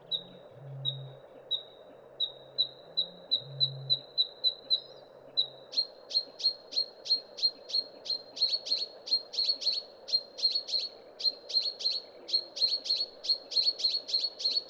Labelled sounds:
Bluethroat (Luscinia svecica)
- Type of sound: song